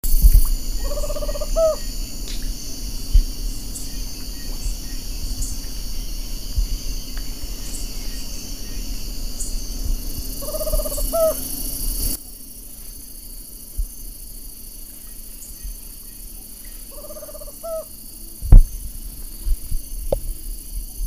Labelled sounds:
Tropical Screech Owl (Megascops choliba)
- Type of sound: song
- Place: Valle del Cauca, Municipio de Andalucia, Humedal Charco de Oro, Colombia
- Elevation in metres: 1000
- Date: 2010-03-16 19:00